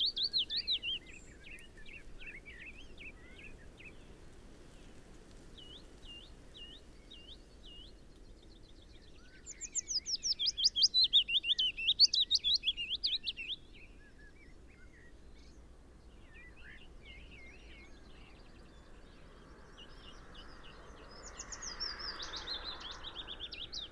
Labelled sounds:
Willow Warbler (Phylloscopus trochilus)
- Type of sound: song